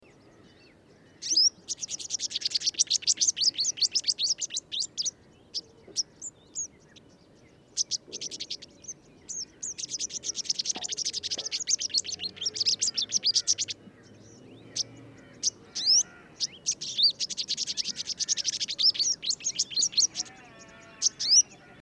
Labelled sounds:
Purple Sunbird (Cinnyris asiaticus)
- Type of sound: song? of a male
- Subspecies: brevirostris
- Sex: male
- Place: Khatmat Milalah, Oman
- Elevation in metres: 50
- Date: 2010-01-26 07:15
- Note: Bird seen, moulting into summerplumage (or imm. bird?)